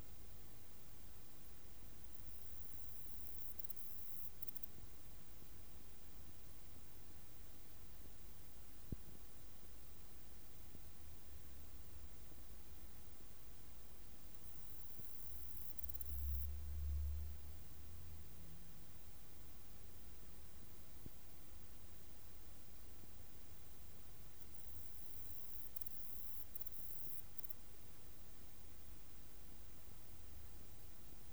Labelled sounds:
Blackish Meadow Katydid (Conocephalus semivittatus)
- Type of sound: calling song